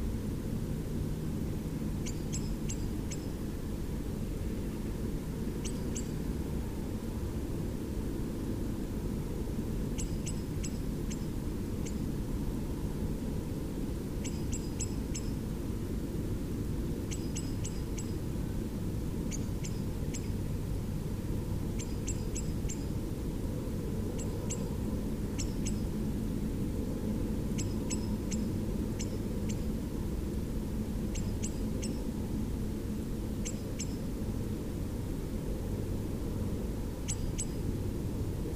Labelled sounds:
Common Blackbird (Turdus merula)
- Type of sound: alarm call